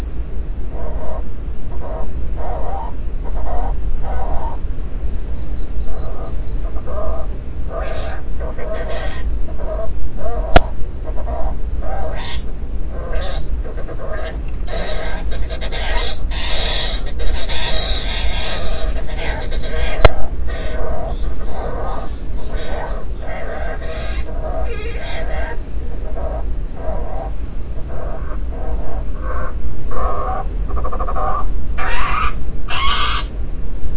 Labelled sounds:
Fulmar Prion (Pachyptila crassirostris)
- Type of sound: call
- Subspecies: pyramidalis
- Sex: female, male
- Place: The Forty Fours, Chatham Islands, New Zealand
- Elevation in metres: 20
- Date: 2016-12-07 00:30